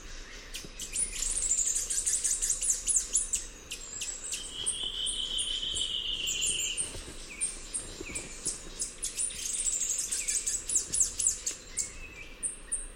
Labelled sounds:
Wedge-tailed Jery (Hartertula flavoviridis)
- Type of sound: call
- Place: Alaotra-Mangoro, Toamasina Province, Madagascar
- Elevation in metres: 1100
- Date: 2017-11-06 07:30